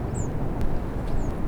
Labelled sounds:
Olive-backed Pipit (Anthus hodgsoni)
- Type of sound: flight call
- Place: Telpost De Vulkaan, Den Haag, Zuid-Holland, Netherlands
- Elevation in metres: 30
- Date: 2022-09-30 09:30